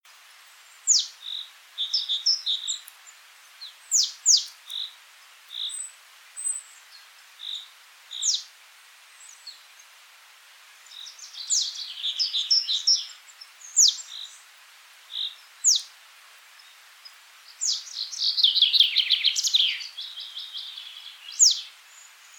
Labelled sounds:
Great Tit (Parus major)
- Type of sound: call, imitation, song
- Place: Büllingen, Liège, Wallonie, Belgium
- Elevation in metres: 550
- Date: 2020-03-17 13:15
- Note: Marsh Tit imitiation